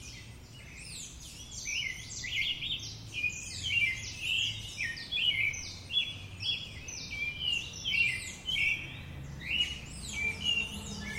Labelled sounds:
Black-billed Thrush (Turdus ignobilis)
- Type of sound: dawn song